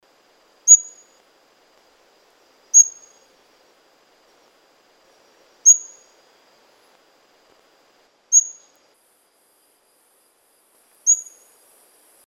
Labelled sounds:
Rufous Fantail (Rhipidura rufifrons)
- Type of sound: call
- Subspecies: rufofronta
- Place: Chupukama Ridge Guadalcanal 1320m, Solomon Islands
- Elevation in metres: 1300
- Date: 2015-09-16 10:48